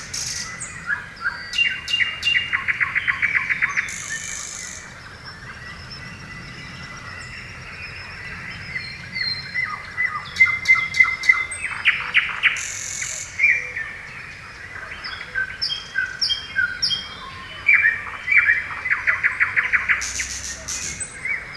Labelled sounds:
Thrush Nightingale (Luscinia luscinia)
- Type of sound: song